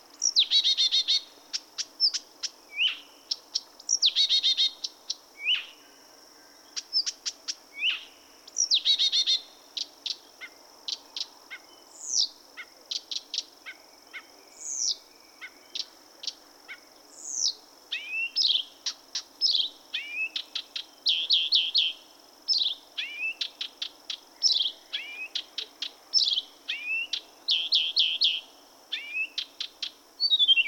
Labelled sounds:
Blyth's Reed Warbler (Acrocephalus dumetorum)